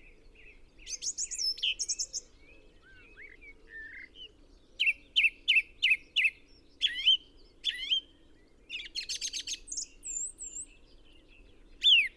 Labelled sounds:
Song Thrush (Turdus philomelos)
- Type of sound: song